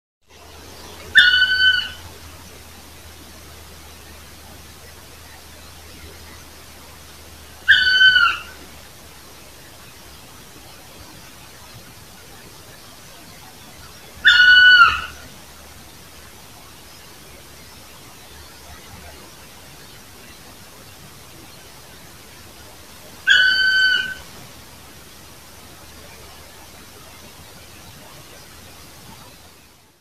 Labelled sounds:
Black Woodpecker (Dryocopus martius)
- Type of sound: call
- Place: Slivata, Strelcha, Pazardzhik Province, Bulgaria
- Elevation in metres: 700
- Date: 2015-09-20 17:46